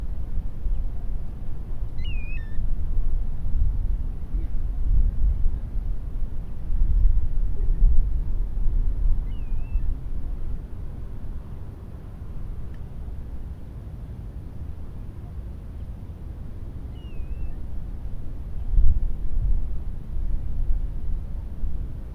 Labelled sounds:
Grey Plover (Pluvialis squatarola)
- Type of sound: flight call
- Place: Castelre, Baarle-Nassau, Noord-Brabant, Netherlands
- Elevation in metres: 20
- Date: 2019-10-03 10:00